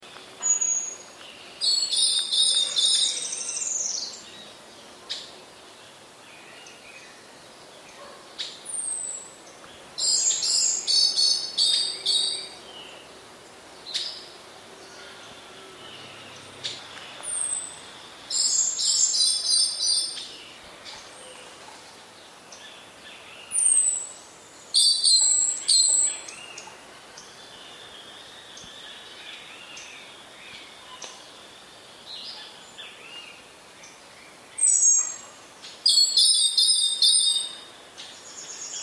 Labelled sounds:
Blacksmith Thrush (Turdus subalaris)
- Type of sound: song
- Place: Campo Mourão, estado do Paraná., Brazil
- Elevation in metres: 500
- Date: 2016-10-06 08:00